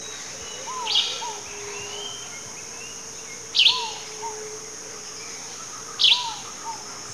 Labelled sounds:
Yellow-green Vireo (Vireo flavoviridis)
- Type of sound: song
- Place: Gomez Farias area, Tamaulipas, Mexico
- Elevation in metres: 100
- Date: 2000-06-05 07:00
- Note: ID certainty 100%. (Archiv. tape 104 side A track 8 seq. A)